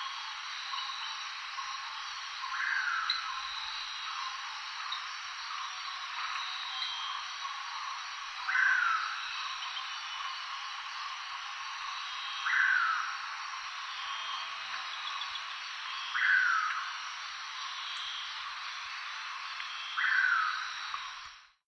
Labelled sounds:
Ocellated Poorwill (Nyctiphrynus ocellatus)
- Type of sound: song